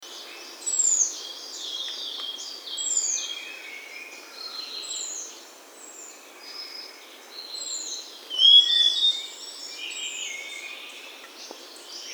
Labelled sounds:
Large Niltava (Niltava grandis)
- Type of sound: song
- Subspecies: grandis
- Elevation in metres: 2400
- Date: 2013-04-09 10:43